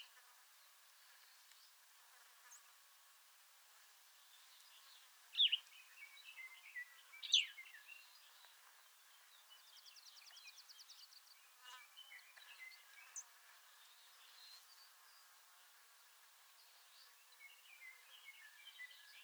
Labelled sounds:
Grey Vireo (Vireo vicinior)
- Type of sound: song